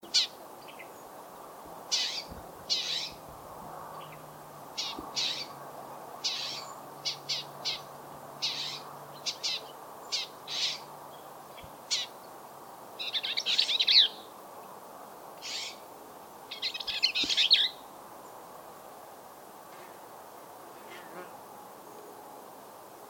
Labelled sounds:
Bell's Vireo (Vireo bellii)
- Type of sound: call, song
- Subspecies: pusillus
- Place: Big Morongo Canyon Preserve, Morongo Valley, San Bernardino County, CA, United States
- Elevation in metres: 750
- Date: 2019-08-22 08:15